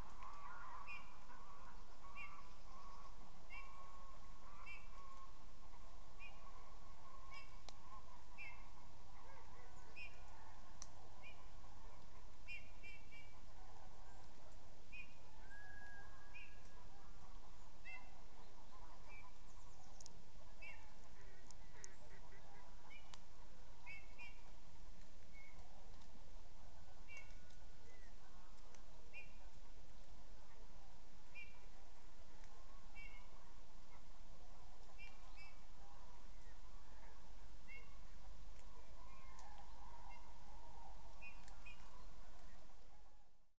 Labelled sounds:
Eurasian Bullfinch (Pyrrhula pyrrhula)